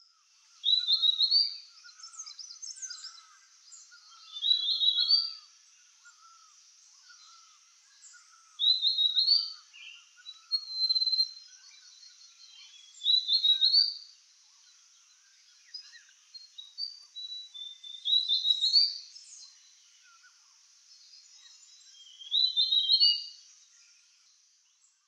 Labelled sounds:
Grey-headed Canary-flycatcher (Culicicapa ceylonensis)
- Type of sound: song
- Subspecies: calochrysea
- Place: Yot Nam Mo-Tor Sip, forest east of Ban Namngart, Xiangkhouang, Laos
- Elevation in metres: 1700
- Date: 2023-02-13 08:30